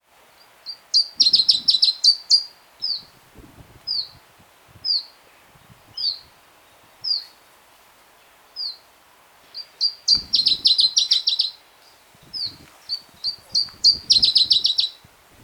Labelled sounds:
Iberian Chiffchaff (Phylloscopus ibericus)
- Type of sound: call, song
- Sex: male
- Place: Haarlem, Haarlem, Noord-Holland, Netherlands
- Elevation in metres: 0
- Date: 2020-05-15 13:26
- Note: Seen and heard, in low trees and brushes